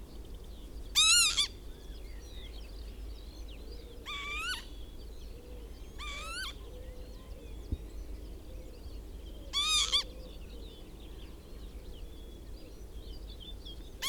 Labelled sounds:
Northern Lapwing (Vanellus vanellus)